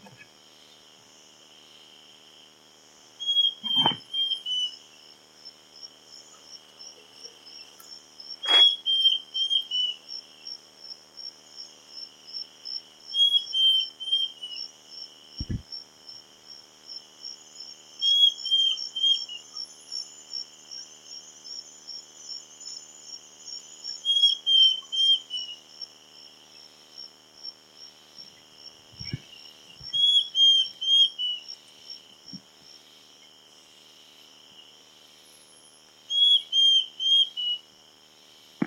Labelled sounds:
Cordillera Azul Antbird (Myrmoderus eowilsoni)